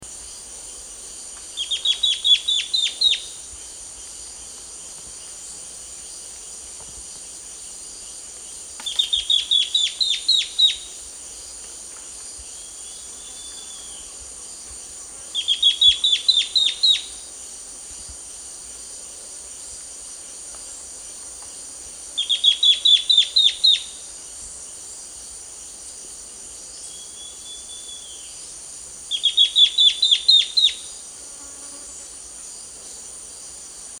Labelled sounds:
Black-throated Antbird (Myrmophylax atrothorax)
- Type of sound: song
- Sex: male
- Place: Humaitá, Amazonas, Brazil
- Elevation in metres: 90
- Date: 2018-08-13 15:30